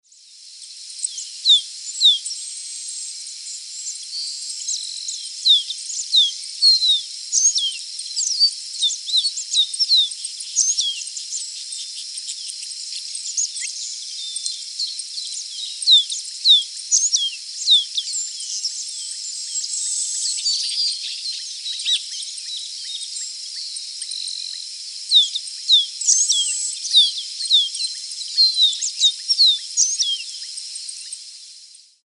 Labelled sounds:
Chestnut Seedeater (Sporophila cinnamomea)
- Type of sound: song
- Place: Soriano, Rio Negro, Uruguay
- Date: 2003-11-16